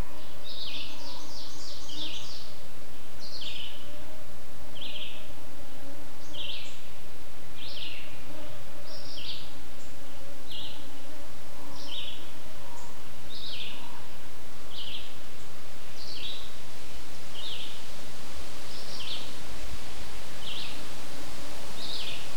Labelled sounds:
Ovenbird (Seiurus aurocapilla)
- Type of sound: song